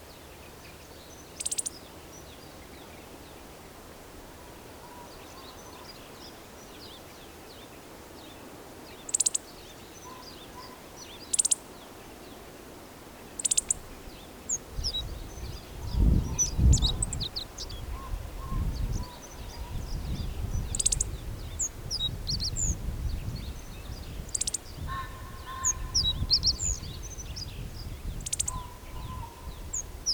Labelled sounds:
Meadow Bunting (Emberiza cioides)